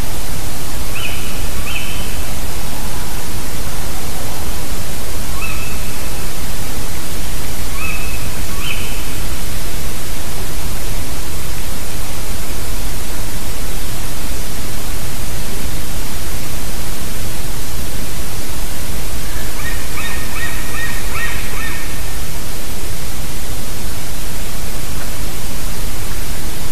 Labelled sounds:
White-tailed Eagle (Haliaeetus albicilla)